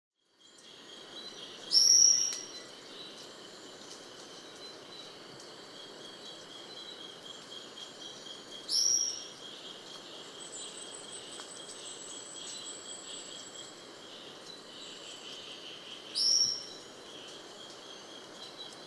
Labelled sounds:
Bornean Whistling Thrush (Myophonus borneensis)
- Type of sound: song
- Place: Mount Kinabalu lower slopes, Sabah, Borneo, Malaysia
- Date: 2017-02-05 05:45